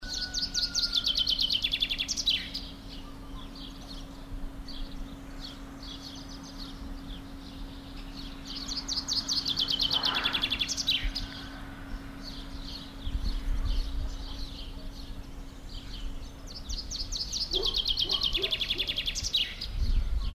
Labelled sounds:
Common Chaffinch (Fringilla coelebs)
- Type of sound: song
- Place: Varaždin, Općina Varaždin, Varaždinska županija, Croatia
- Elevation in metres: 170
- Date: 2016-03-02 10:30
- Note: Male bird singing on top of a spruce. Recording normalized, edges trimmed